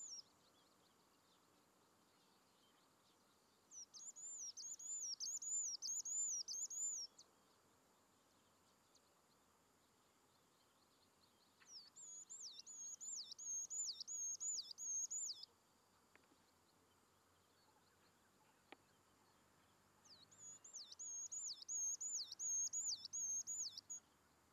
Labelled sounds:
Indochinese Bush Lark (Mirafra erythrocephala)
- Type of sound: song